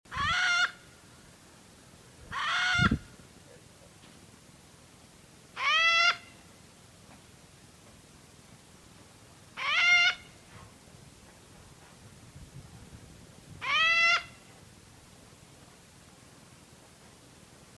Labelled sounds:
Western Corella (Cacatua pastinator)
- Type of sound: call
- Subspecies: pastinator
- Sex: male
- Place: Paynes Find, Western Australia, Australia
- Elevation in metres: 400
- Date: 2013-11-09 16:05
- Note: Some section between calls were removed from file to remove wind noise